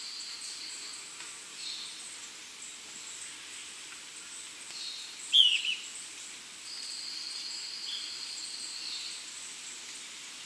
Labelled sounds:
Euler's Flycatcher (Lathrotriccus euleri)
- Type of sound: call